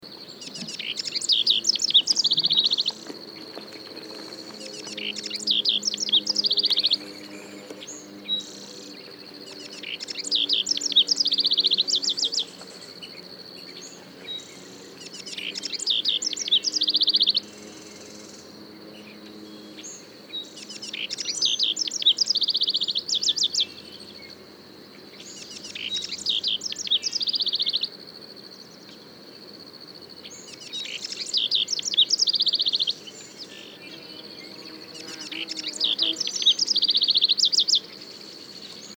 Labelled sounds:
House Wren (Troglodytes aedon)
- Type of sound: song
- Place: Yolo Bypass Wildlife Area, Yolo County, CA, United States
- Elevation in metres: 0
- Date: 2021-05-05 10:36